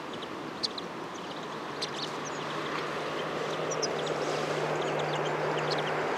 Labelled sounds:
White Wagtail (Motacilla alba)
- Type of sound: call, flight call, dry call
- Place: Lège-Cap-Ferret, Gironde, Nouvelle-Aquitaine, France
- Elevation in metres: 10
- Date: 2019-10-27 08:00